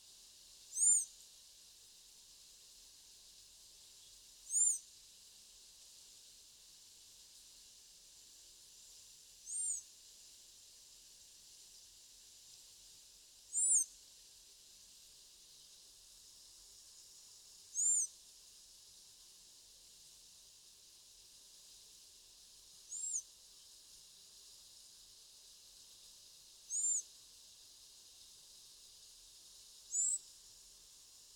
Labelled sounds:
Yellow-winged Tanager (Thraupis abbas)
- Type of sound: call